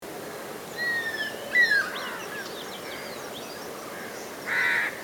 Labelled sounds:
Stork-billed Kingfisher (Pelargopsis capensis)
- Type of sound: call, song
- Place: North Goa, Goa, India
- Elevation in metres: 0
- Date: 2013-02-19 08:30